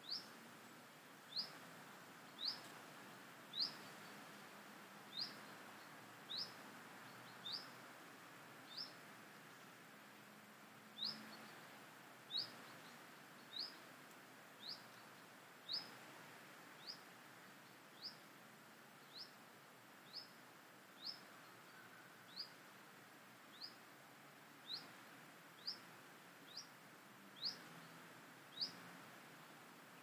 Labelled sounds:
Common Chiffchaff (Phylloscopus collybita)